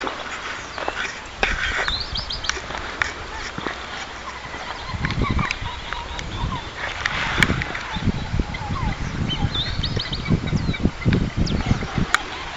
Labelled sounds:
Black-bellied Whistling Duck (Dendrocygna autumnalis)
- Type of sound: flight call
- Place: Bachaquero, Venezuela
- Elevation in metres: 0
- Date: 2011-03-14 08:00